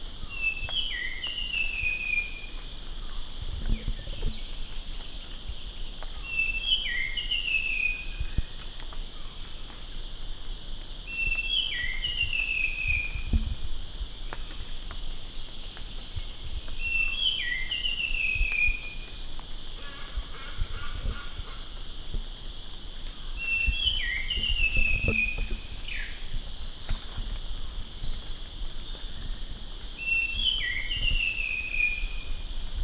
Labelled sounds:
Orange Ground Thrush (Geokichla gurneyi)
- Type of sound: song
- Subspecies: otomitra
- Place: Uluguru Mts., Tanzania
- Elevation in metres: 1600
- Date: 2015-11-10 10:30